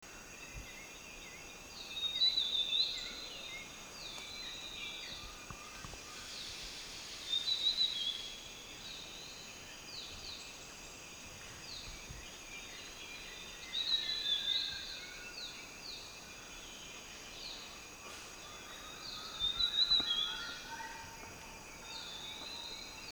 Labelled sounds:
Uganda Woodland Warbler (Phylloscopus budongoensis)
- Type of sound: song
- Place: Kakamega National Park, Kakamega, Kenya
- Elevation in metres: 1600
- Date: 2020-02-29 17:00